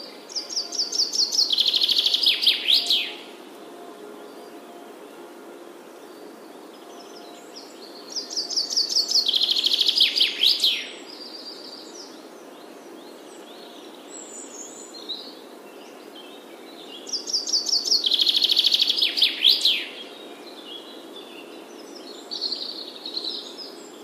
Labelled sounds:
Common Chaffinch (Fringilla coelebs)
- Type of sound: song